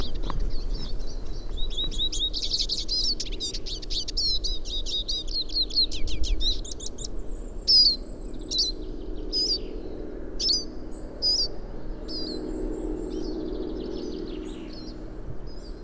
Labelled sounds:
Eurasian Siskin (Spinus spinus)
- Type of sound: imitation, song
- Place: Ireland (near Buttevant), Cork, County Cork, Ireland
- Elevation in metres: 90
- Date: 2021-06-21 18:00
- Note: Mimicry of meadow pipit